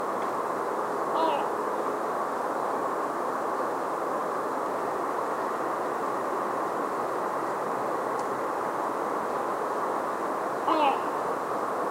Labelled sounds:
Eurasian Bittern (Botaurus stellaris)
- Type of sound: flight call
- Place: Maarn, Utrechtse Heuvelrug, Utrecht, Netherlands
- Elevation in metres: 10
- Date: 2019-03-05 19:30